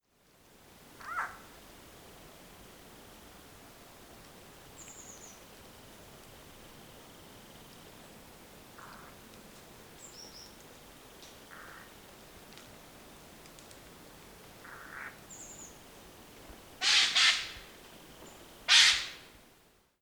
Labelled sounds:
Eurasian Jay (Garrulus glandarius)
- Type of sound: alarm call, call
- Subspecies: cervicalis
- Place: Djebel Statir, Ghardimaou, Jendouba, Tunisia
- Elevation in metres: 1000
- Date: 2015-11-13 14:15